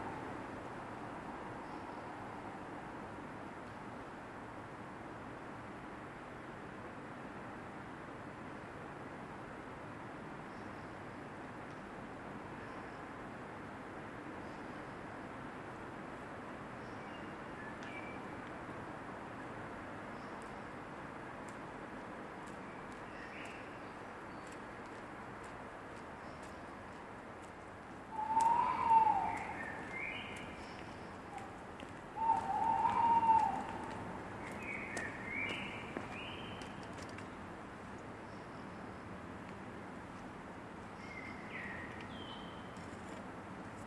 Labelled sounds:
Tawny Owl (Strix aluco)